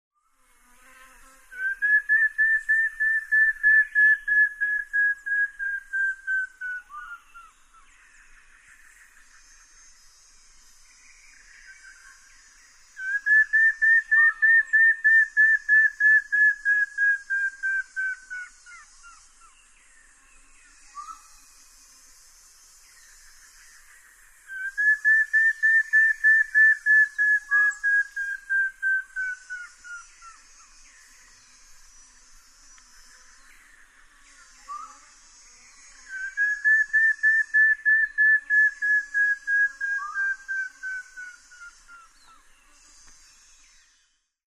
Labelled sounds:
Chocolate-backed Kingfisher (Halcyon badia)
- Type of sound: song
- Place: Budongo Eco lodge, Uganda
- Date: 2022-06-17 17:30